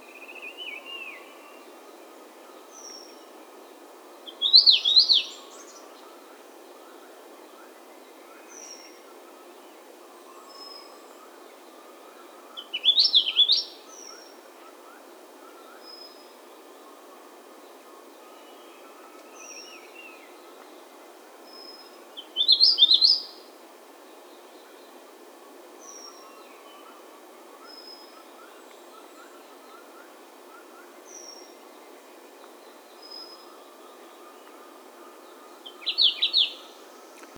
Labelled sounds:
Whistler's Warbler (Phylloscopus whistleri)
- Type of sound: song